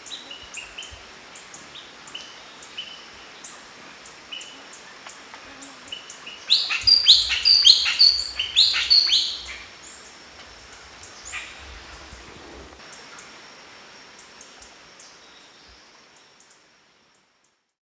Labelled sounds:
Golden-tufted Mountain Grackle (Macroagelaius imthurni)
- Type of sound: song